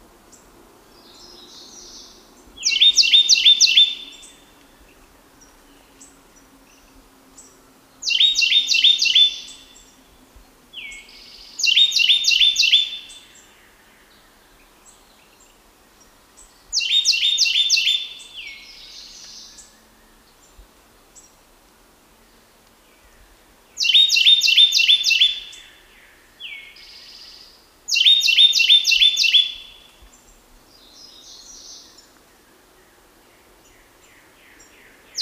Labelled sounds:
Carolina Wren (Thryothorus ludovicianus)
- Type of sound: song